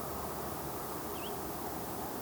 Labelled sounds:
Spotted Redshank (Tringa erythropus)
- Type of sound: nocturnal flight call
- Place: Amersfoort, Amersfoort, Utrecht, Netherlands
- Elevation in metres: 30
- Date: 2022-08-17 03:18
- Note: Spotted Redshank?